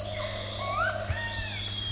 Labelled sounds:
Scaly-breasted Woodpecker (Celeus grammicus)
- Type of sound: call
- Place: Cocha Cashu Biological Station, Manu National Park, Peru
- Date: 2001-09-18
- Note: single call. Habitat: Evergreen lowland forest, Flood plain forest. Ref: CC8B619